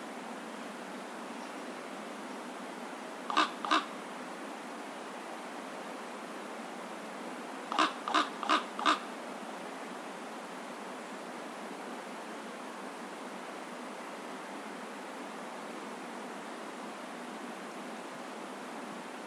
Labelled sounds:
Northern Raven (Corvus corax)